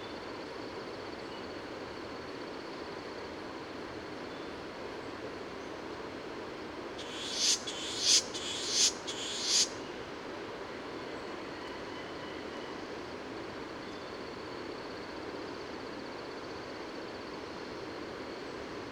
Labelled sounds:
Rufous-naped Bellbird (Aleadryas rufinucha)
- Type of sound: alarm call